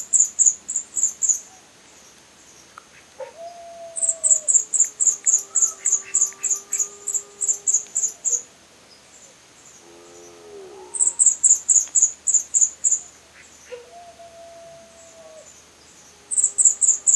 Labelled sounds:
Glittering-throated Emerald (Chionomesa fimbriata)
- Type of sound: song